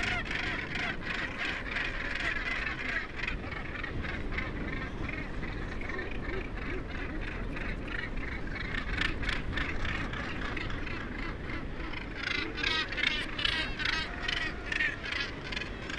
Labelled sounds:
Northern Gannet (Morus bassanus)